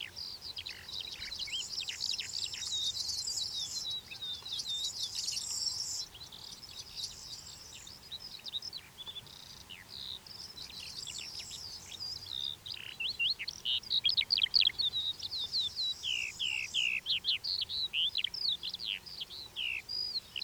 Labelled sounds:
Eurasian Skylark (Alauda arvensis)
- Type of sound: song